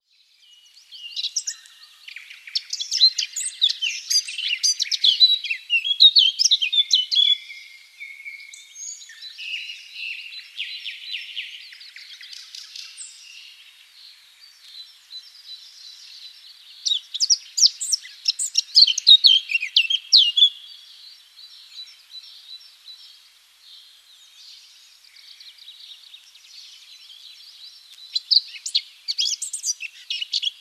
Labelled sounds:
Eurasian Blackcap (Sylvia atricapilla)
- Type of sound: song
- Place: Mustapuro, Helsinki, Uusimaa, Finland
- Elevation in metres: 10
- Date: 2020-05-08 04:50